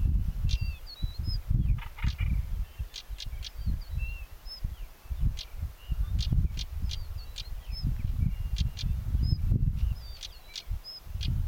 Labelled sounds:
African Stonechat (Saxicola torquatus)
- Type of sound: song